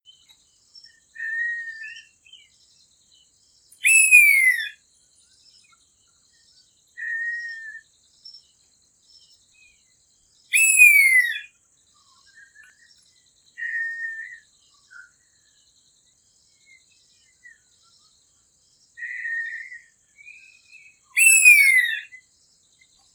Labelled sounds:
Indian Pitta (Pitta brachyura)
- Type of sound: call, pew call
- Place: Udawalawe NP, Uva Province, Sri Lanka
- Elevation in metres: 120
- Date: 2017-11-08 10:30